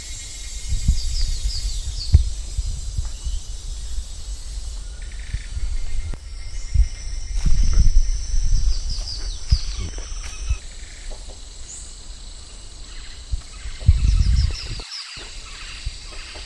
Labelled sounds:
Grey Elaenia (Myiopagis caniceps)
- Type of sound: song?
- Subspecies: cinerea
- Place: Allpahuayo-Mishana Reserve, Loreto, Peru
- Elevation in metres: 100
- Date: 2006-10-09 09:00
- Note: Bird not seen, regularly encountered at AMR. ID by Juan Diaz and Sjoerd Mayer. Interesting song, compare with other Myiopagis caniceps recs